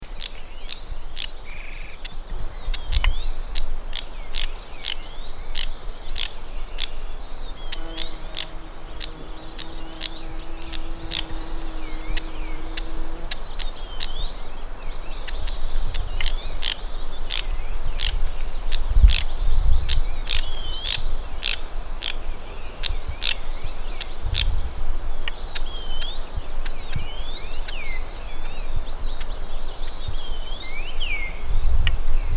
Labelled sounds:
Brown Bush Warbler (Locustella luteoventris)
- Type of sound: call
- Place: Labahe Nature Reserve, Sichuan, China
- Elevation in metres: 2500
- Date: 2012-06-06 08:10